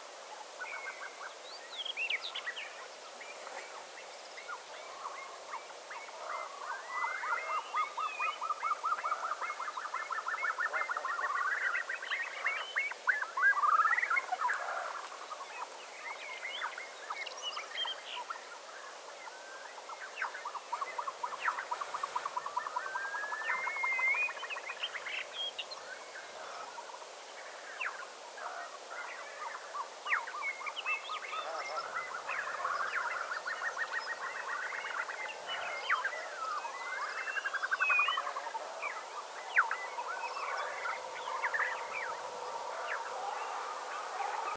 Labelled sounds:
Altai Snowcock (Tetraogallus altaicus)